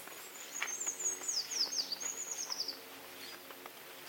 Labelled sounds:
Eurasian Treecreeper (Certhia familiaris)
- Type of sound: song
- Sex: male
- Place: Bellefontaine, Jura, Bourgogne-Franche-Comté, France
- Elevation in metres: 1200
- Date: 2019-03-30 15:00